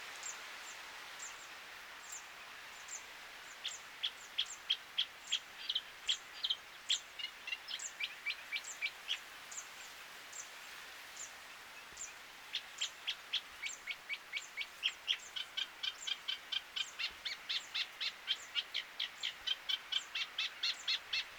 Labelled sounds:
Great Reed Warbler (Acrocephalus arundinaceus)
- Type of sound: song
- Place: Marjal dels Moros (Sagunt), Valencia, Comunidad Valenciana, Spain
- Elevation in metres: 0
- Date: 2020-06-03 11:21
- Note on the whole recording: Cantando desde un carrizal. Sin editar